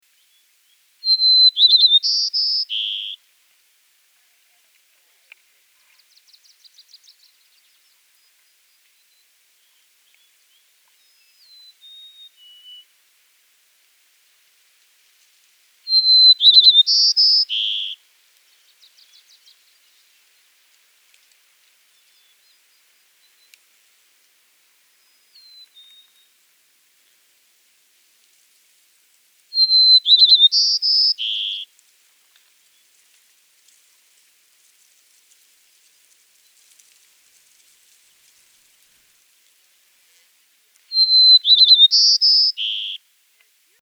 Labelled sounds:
White-crowned Sparrow (Zonotrichia leucophrys)
- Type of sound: song
- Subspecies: gambelii
- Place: Denali Wilderness Within Denali National Park, Denali, Alaska (approx location), United States
- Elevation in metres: 600
- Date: 2015-05-29 15:36